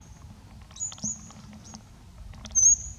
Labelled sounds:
Turquoise Parrot (Neophema pulchella)
- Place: Binya State Forest--Wattle Dam, New South Wales, Australia
- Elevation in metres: 180
- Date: 2020-07-31 10:00